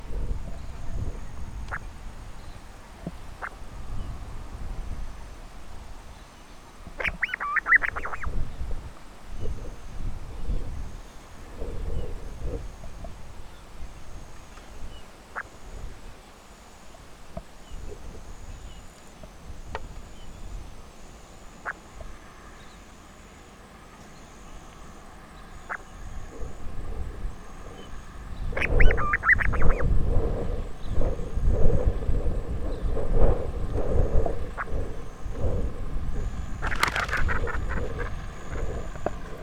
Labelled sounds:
Double-banded Sandgrouse (Pterocles bicinctus)
- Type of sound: song
- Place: Kruger NP, South Africa
- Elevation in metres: 280
- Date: 2014-04-10 15:00
- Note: A male singing at edge of road. Bird takes flight around 37 seconds into recording